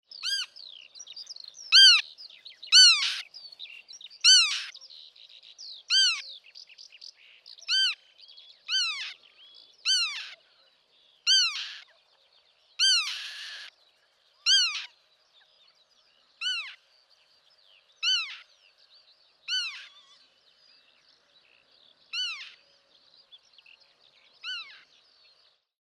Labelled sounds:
Black-tailed Godwit (Limosa limosa)
- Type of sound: alarm call, flight call
- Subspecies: limosa
- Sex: female
- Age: adult
- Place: Powiat łowicki, województwo łódzkie, Poland
- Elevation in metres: 80
- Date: 2020-06-20 19:00